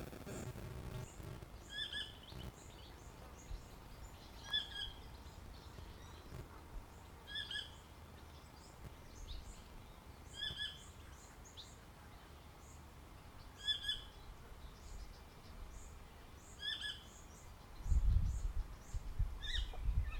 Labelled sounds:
Eurasian Golden Oriole (Oriolus oriolus)
- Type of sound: carduelis carduelis